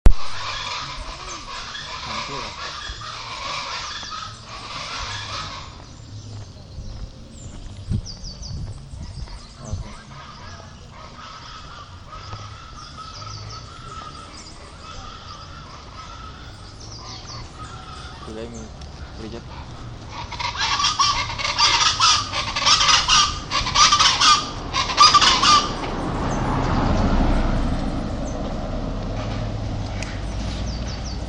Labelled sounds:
Rufous-vented Chachalaca (Ortalis ruficauda)
- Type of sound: song
- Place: PN Henry Pittier, Aragua, Venezuela
- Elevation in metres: 550
- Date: 2016-01-21 08:12
- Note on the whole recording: En grupo, pasando carretera, altura media